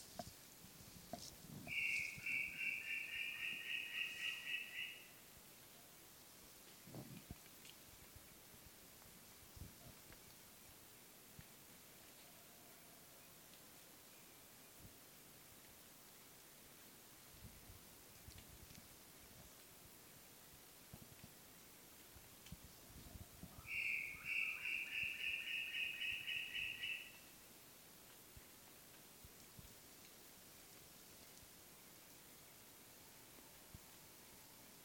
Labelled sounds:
Brown Tinamou (Crypturellus obsoletus)
- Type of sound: song
- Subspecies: obsoletus
- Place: Doutor Pedrinho, Santa Catarina, Brazil
- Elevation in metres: 550
- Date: 2018-07-07 08:00